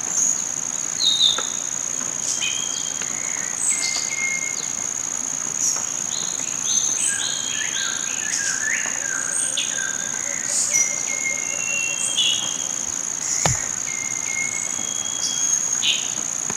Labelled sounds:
Makira Thrush (Zoothera margaretae)
- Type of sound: song